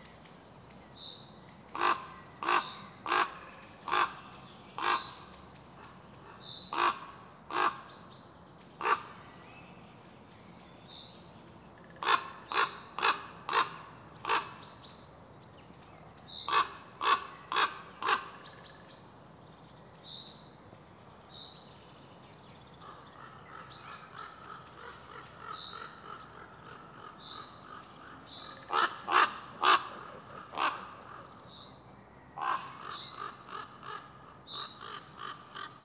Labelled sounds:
Northern Raven (Corvus corax)
- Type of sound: call